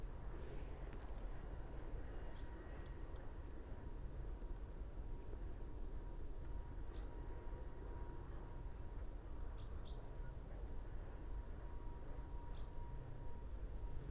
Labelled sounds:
European Robin (Erithacus rubecula)
- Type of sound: call
- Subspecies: melophilus
- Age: adult
- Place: Ryedale District, (near West Lutton), North Yorkshire, England, United Kingdom
- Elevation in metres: 90
- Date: 2020-11-03 08:37
- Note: Robin call ... dpa 4060s in parabolic to MixPre3 ... not edited ... background noise